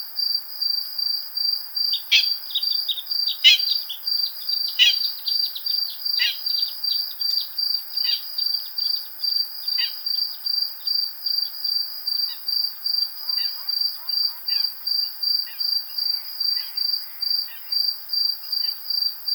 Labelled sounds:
Black-winged Stilt (Himantopus himantopus)
- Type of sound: alarm call, call
- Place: Alt Empordà (near Castelló d'Empúries), Girona, Catalunya, Spain
- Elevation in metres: 0
- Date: 2019-08-18 05:32